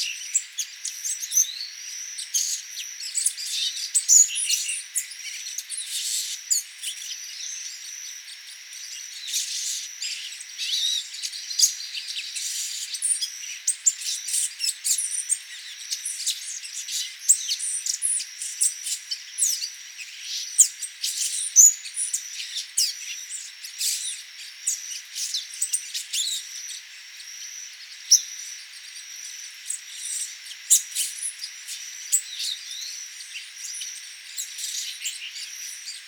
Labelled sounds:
Violaceous Euphonia (Euphonia violacea)
- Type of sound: song